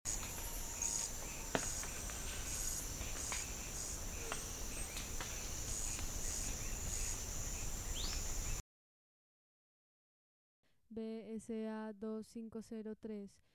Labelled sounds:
Spangled Cotinga (Cotinga cayana)
- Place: PNN Chiribiquete, cuñaré, Colombia
- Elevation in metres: 350
- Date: 2000-01-11